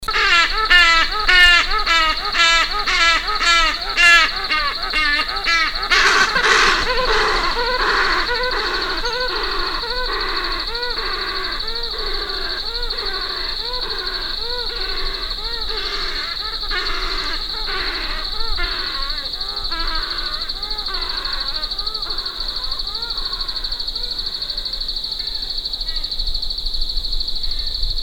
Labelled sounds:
Silvery-cheeked Hornbill (Bycanistes brevis)
- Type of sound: alarm call
- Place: Amani Mountain Reserve, Tanga, Tanzania
- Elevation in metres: 1100
- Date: 1999-09-11 09:35
- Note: Birds alarmed, and flying off